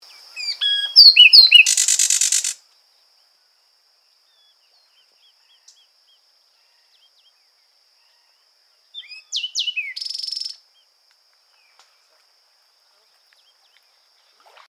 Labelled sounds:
Zapata Wren (Ferminia cerverai)
- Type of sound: call
- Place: La Turba, Cienaga de Zapata, Matanzas, Cuba
- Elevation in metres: 10
- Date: 2014-12-28 07:35
- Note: Bird first heard singing on other side of channel, briefly came across channel to bund we were standing on, then went back over channel again, singing intermittently throughout; this recording is from when bird came to our side of the channel. Guide used recording to bring bird in. In reedbed and undergrowth to eye-height in bushes. Filtered to remove very low/high frequency noise, primarily wind